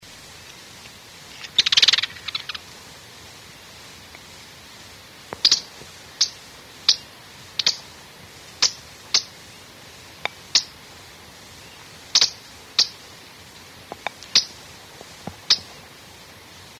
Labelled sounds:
Dark-bellied Cinclodes (Cinclodes patagonicus)
- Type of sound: flight call
- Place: Santa Cruz: Parque Nacional Los Glaciares, Lago Roca, Argentina
- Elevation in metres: 240
- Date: 1984-02-09
- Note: Transition between dry grasslands and Nothofagus forest